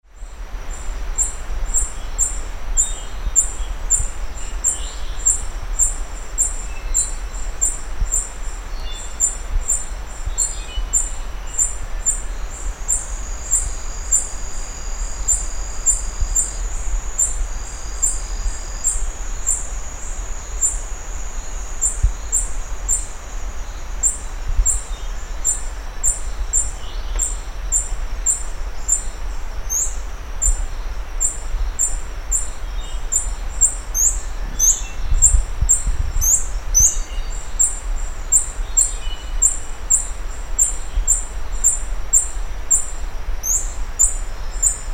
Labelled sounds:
Tawny-bellied Hermit (Phaethornis syrmatophorus)
- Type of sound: lek
- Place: Montezuma Peak Road, Pueblo Rico, Risaralda, W Andes - Tatama National Park, Colombia
- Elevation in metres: 1550
- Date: 2010-04-02 14:50